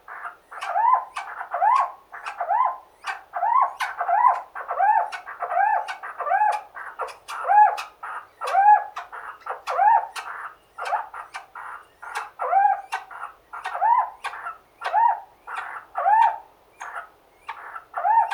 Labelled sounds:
Little Owl (Athene noctua)
- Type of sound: song